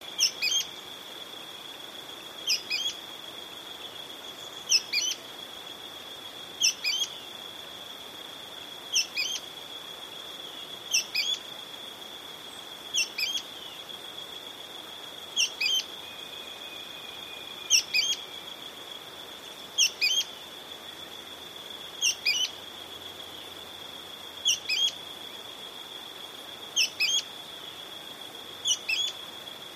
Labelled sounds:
Sooty-fronted Spinetail (Synallaxis frontalis)
- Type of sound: song
- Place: Arcos, Minas Gerais, Brazil
- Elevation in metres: 750
- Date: 2013-05-02 08:00